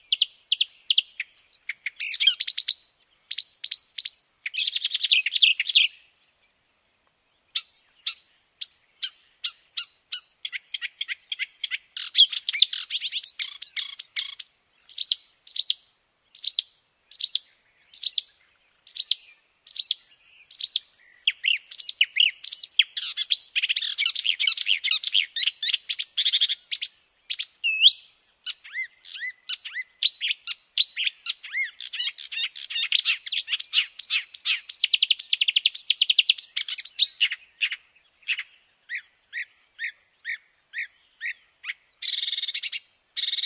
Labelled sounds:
Marsh Warbler (Acrocephalus palustris)